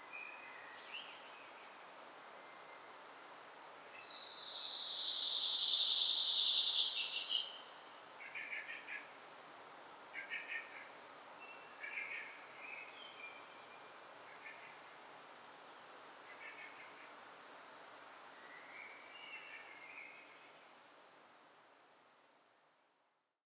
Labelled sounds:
Common Blackbird (Turdus merula)
- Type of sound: song